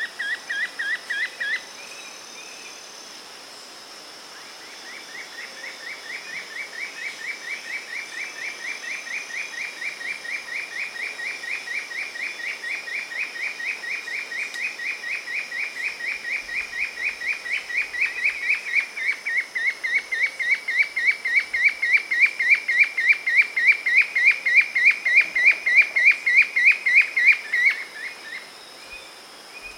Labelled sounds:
Spotted Puffbird (Bucco tamatia)
- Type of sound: song